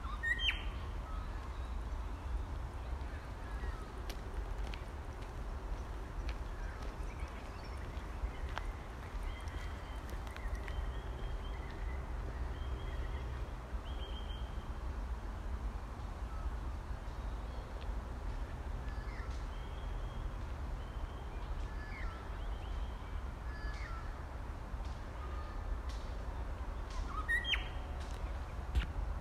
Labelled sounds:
Grey Shrikethrush (Colluricincla harmonica)
- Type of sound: song